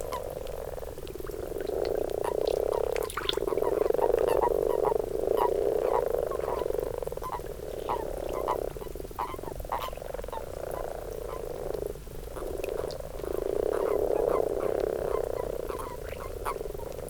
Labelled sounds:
Common Frog (Rana temporaria)
- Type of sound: advertisement call